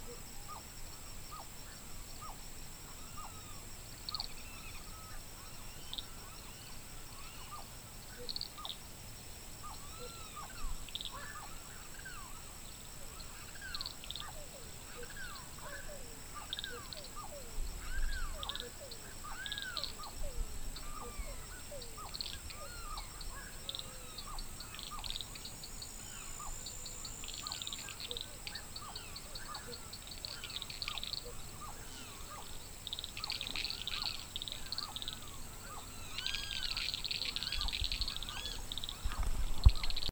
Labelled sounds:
Stripe-backed Bittern (Ixobrychus involucris)
- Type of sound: song